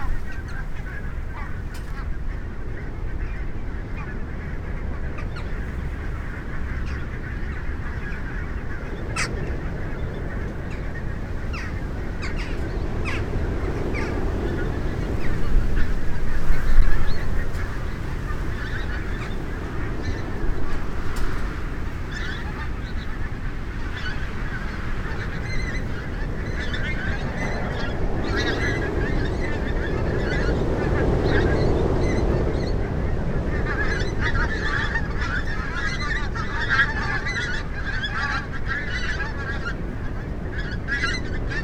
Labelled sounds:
Barnacle Goose (Branta leucopsis)